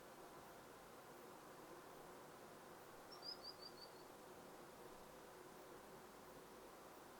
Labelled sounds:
Common Sandpiper (Actitis hypoleucos)
- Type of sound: flight call, nocturnal flight call
- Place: Kreisfreie Stadt Erlangen (near Erlangen), Mittelfranken, Bayern, Germany
- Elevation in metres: 300
- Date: 2021-09-04 02:30
- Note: Nocmig-Recording